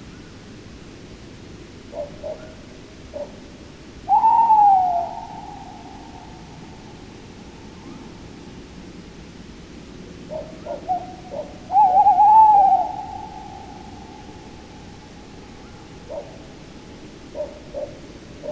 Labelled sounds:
Tawny Owl (Strix aluco)
- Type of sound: song